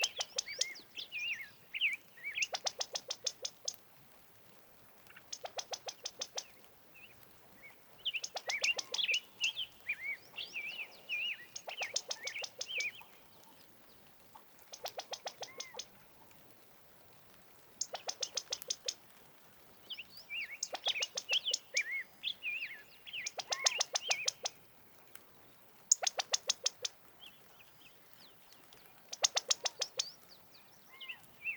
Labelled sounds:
California Quail (Callipepla californica)